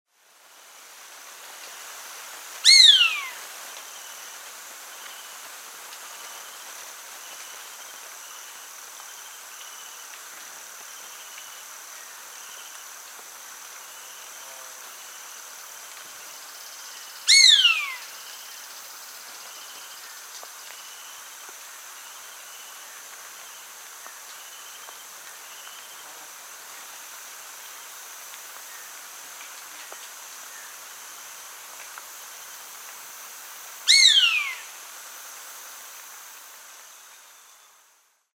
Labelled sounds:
Crane Hawk (Geranospiza caerulescens)
- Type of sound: song
- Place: Estancia Caparu-Lagunitas, Santa Cruz, Bolivia
- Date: 2006-12-01